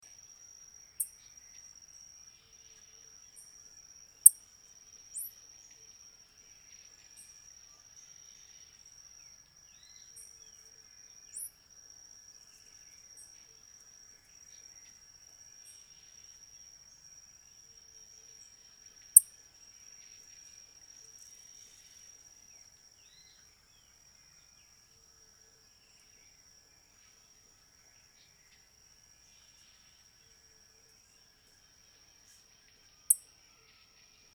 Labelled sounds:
Saffron-billed Sparrow (Arremon flavirostris)
- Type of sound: call
- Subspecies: polionotus
- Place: Pousada Penhasco, Chapada dos Guimarães, Mato Grosso, Brazil
- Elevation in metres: 800
- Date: 2012-10-04 17:10
- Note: natural voclizations; multiple call types from a pair of birds moving low through short, dense vegetation